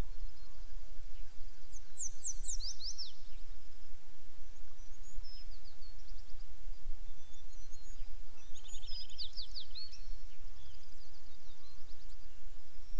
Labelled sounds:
American Yellow Warbler (Setophaga aestiva)
- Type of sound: song